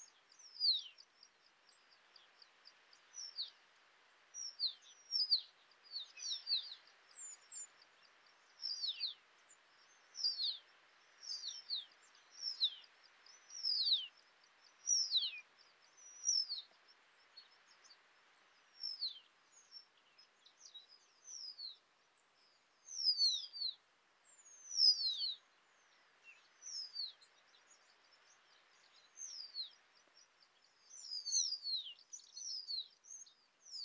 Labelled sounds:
Chinese Penduline Tit (Remiz consobrinus)
- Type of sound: song